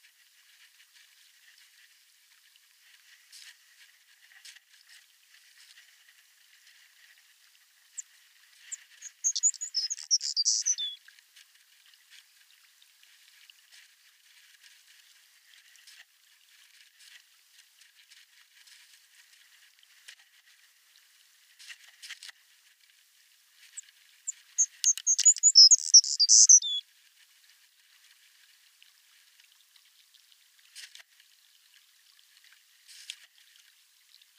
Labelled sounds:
Savannah Sparrow (Passerculus sandwichensis)
- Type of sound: song